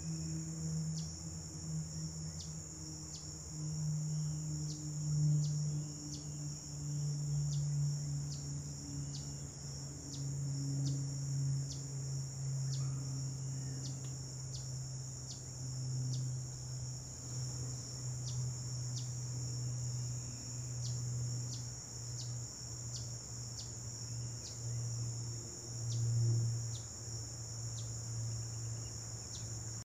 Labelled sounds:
American Yellow Warbler (Setophaga aestiva)
- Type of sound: Call